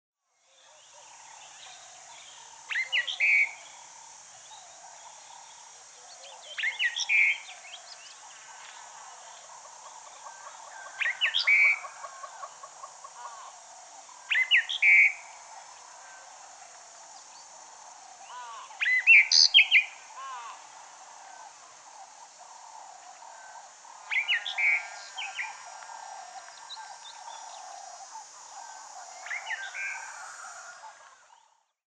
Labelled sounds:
Groundscraper Thrush (Turdus litsitsirupa)
- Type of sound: song
- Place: Omaruru area west, Namibia
- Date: 2016-11-11 8:30